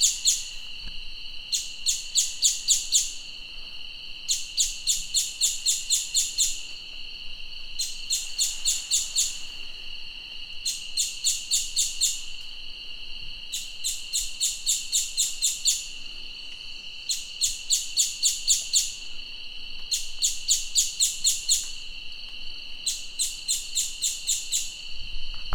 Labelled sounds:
Streak-capped Treehunter (Thripadectes virgaticeps)
- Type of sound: call